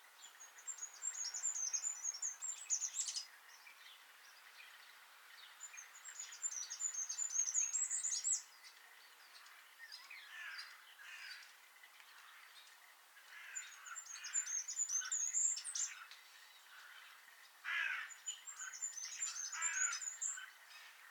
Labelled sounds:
Goldcrest (Regulus regulus)
- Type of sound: song